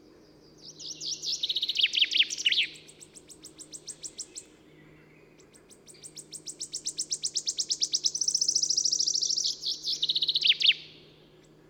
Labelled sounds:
Wood Warbler (Phylloscopus sibilatrix)
- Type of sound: song